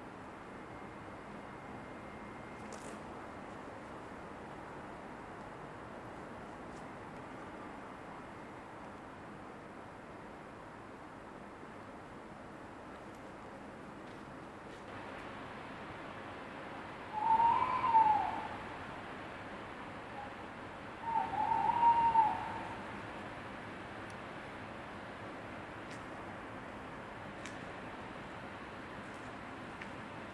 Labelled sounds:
Tawny Owl (Strix aluco)